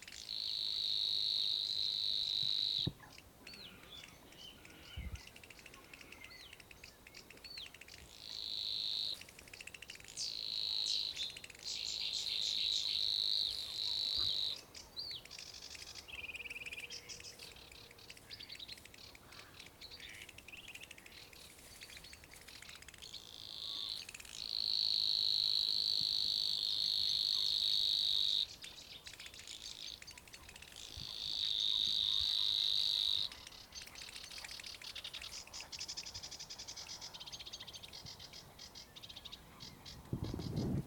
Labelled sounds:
Savi's Warbler (Locustella luscinioides)
- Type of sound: song